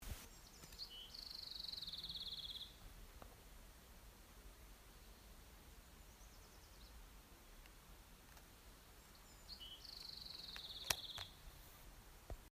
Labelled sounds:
Bewick's Wren (Thryomanes bewickii)
- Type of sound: song
- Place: Rafter 7 Ranch, Lyon County, Nevada, United States
- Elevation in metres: 1500
- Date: 2016-06-20 10:00